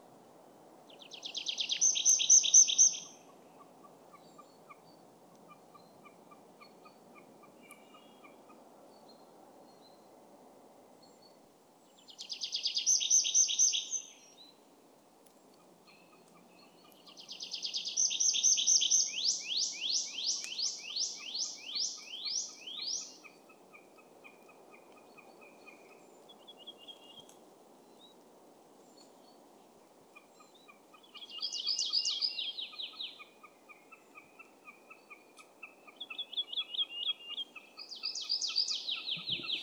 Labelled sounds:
Tree Pipit (Anthus trivialis)
- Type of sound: song
- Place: Stöcke, Umeå, Västerbottens län, Sweden
- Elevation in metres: 50
- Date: 2017-05-18 08:30